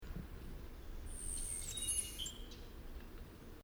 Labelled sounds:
Slaty Finch (Haplospiza rustica)
- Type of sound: call
- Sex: male
- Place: Muñeco, Cartago, Costa Rica
- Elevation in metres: 1800
- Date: 2003-04-19
- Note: one of 3 song types recorded at site